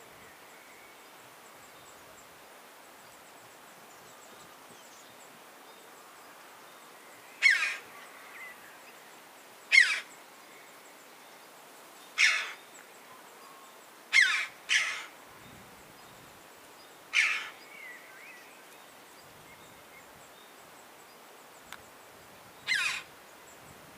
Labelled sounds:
Red-billed Chough (Pyrrhocorax pyrrhocorax)